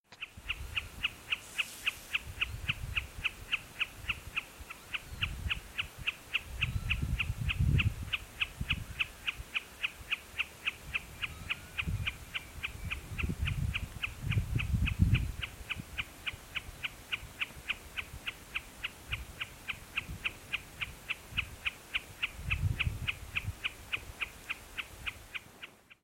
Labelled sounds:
Common Snipe (Gallinago gallinago)
- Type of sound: song
- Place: Esiküla, Käina Parish, Hiiu maakond, Estonia
- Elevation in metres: 0
- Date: 2017-05-27 22:00